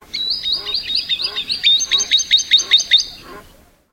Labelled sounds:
Green Sandpiper (Tringa ochropus)
- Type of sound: call
- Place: Saukkolahti, Muuratjärvi, Jyväskylä, Central Finland, Finland
- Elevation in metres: 90
- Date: 2009-04-24 07:00